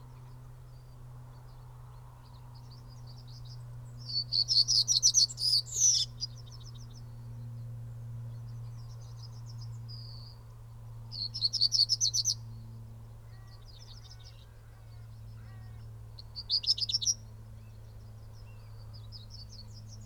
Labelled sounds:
Yellowhammer (Emberiza citrinella)
- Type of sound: song